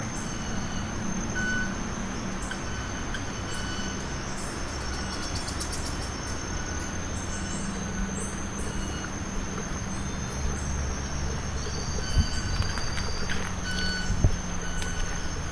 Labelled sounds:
Club-winged Manakin (Machaeropterus deliciosus)
- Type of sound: song
- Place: Reserva Buenaventura (eastern access track), Piñas, El Oro, Ecuador
- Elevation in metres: 750
- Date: 2020-02-12 07:47